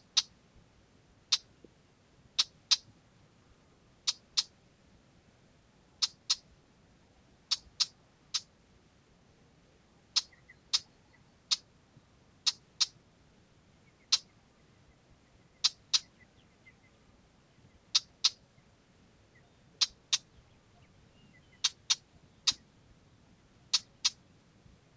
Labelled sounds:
Red-backed Shrike (Lanius collurio)
- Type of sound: alarm call